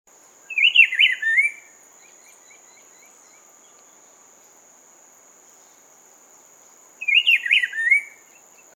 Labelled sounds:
Rufous-browed Peppershrike (Cyclarhis gujanensis)
- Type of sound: song
- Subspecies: cantica
- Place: Talauta, El Peñón, Cundinamarca, Colombia
- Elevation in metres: 1000
- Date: 2020-02-01 09:00